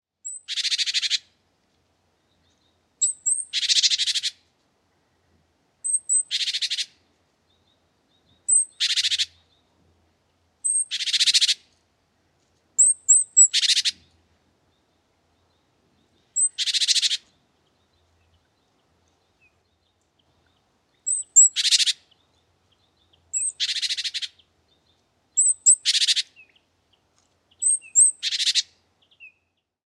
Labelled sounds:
Great Tit (Parus major)
- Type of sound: call
- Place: Bådahällan, Umeå Municipality, Västerbotten County, Sweden
- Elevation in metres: 0
- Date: 2023-03-30 08:00